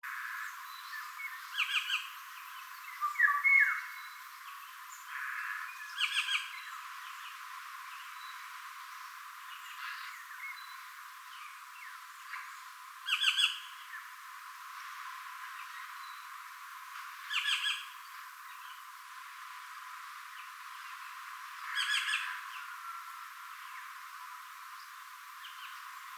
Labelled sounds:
Eurasian Golden Oriole (Oriolus oriolus)
- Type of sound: call, song
- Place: Kiten, Primorsko, Burgas, Bulgaria
- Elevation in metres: 10
- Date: 2016-07-14 09:00